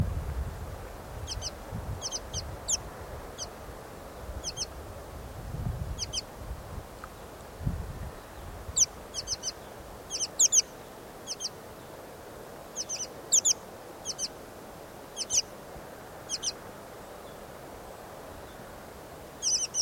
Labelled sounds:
Buff-bellied Pipit (Anthus rubescens)
- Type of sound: begging call, call
- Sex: female, male
- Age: juvenile
- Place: South of South Fork Lakes, South Fork Cottonwood Creek Trail, Tulare County, California, United States
- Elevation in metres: 3300
- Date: 2016-07-16 17:07
- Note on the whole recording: American pipits recorded at the edge of a large meadow. Two adults and one fledgling, so I'm assuming one adult was female and the other was male. Also photographed. The birds were only a few meters from me along a trail. The first few sounds are from the fledgling and then the adults start calling. My voice is audible after a flurry of sounds from the adults. Equipment: Sony PCM-M10 recorder and a Sennheiser MKE-400 microphone. Modifications to the file: cropped at both ends. This is another example of where it would be really helpful if XC used names adopted by the AOU for birds in North America. The name used by XC is not well known on this continent